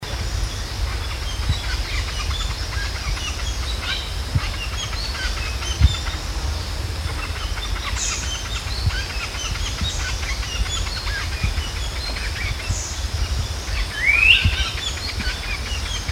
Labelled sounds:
Spangled Drongo (Dicrurus bracteatus)
- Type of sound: song
- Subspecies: longirostris
- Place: Baranaigasi Ridge, Makira, Solomon Islands
- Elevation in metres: 900
- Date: 2006-12-03 07:15
- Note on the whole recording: Tape ref. A 498-526